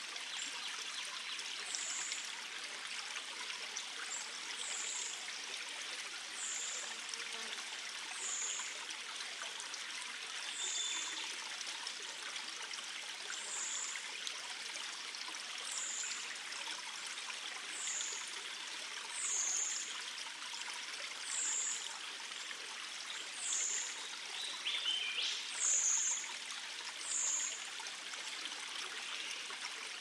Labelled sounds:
Bassian Thrush (Zoothera lunulata)
- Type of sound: begging call, call
- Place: Royal National Park NSW, Australia
- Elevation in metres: 220
- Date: 2011-11-15 10:00
- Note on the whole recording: Two birds were seen, one possibly juvenile, seemed to be begging with wings trembling and making the high pitched 'seeeeep' heard in the recording. Background noise from a stream